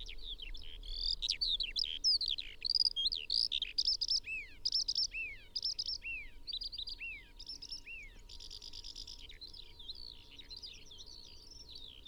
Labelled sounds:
Eurasian Skylark (Alauda arvensis)
- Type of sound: song
- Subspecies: arvensis
- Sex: male
- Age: adult
- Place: Ryedale District (near West Lutton), North Yorkshire, England, United Kingdom
- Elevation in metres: 120
- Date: 2023-06-28 07:08